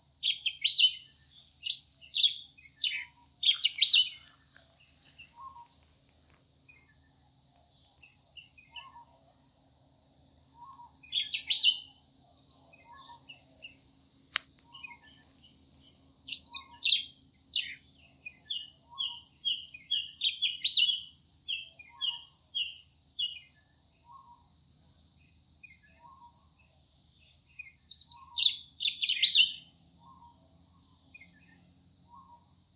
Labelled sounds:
Lemon-bellied Flyrobin (Microeca flavigaster)
- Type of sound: song
- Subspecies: flavigaster
- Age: adult
- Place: Muirhead, City of Darwin, Northern Territory, Australia
- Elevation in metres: 20
- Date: 2022-01-22 07:42